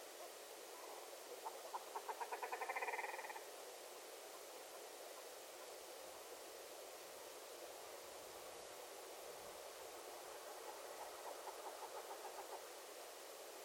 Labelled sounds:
Willow Ptarmigan (Lagopus lagopus)